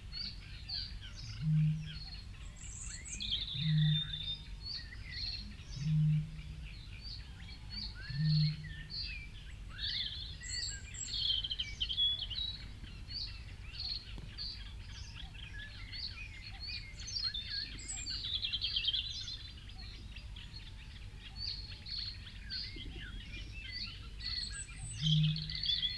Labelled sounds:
Eurasian Bittern (Botaurus stellaris)
- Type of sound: song